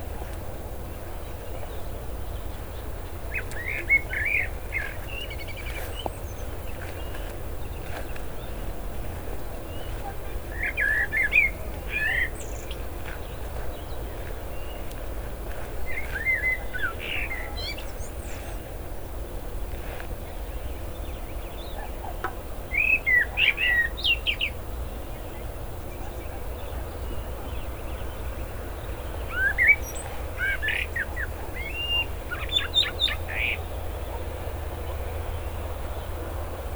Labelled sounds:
Common Blackbird (Turdus merula)
- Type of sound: song